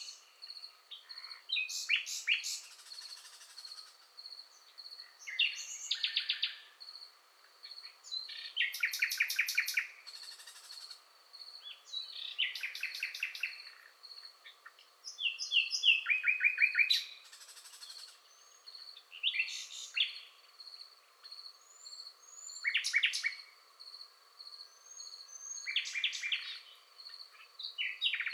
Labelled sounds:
Common Nightingale (Luscinia megarhynchos)